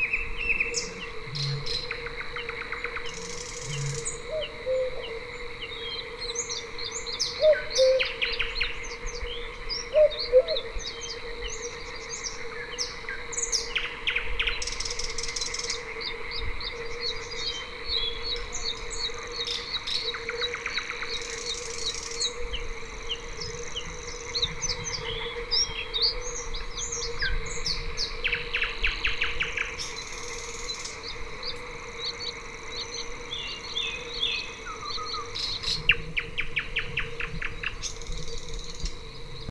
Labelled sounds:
Bluethroat (Luscinia svecica)
- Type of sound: song